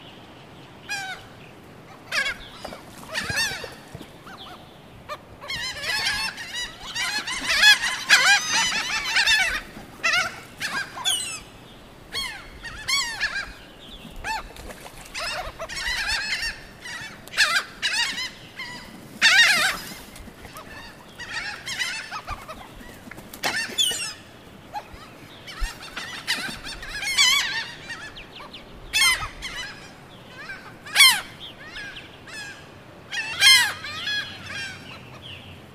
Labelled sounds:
Laughing Gull (Leucophaeus atricilla)
- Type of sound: call, flight call
- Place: North Myrtle Beach, Horry, South Carolina, United States
- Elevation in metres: 0
- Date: 2013-04-12 18:30
- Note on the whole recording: About fifteen birds quarrelling some bread which we throw them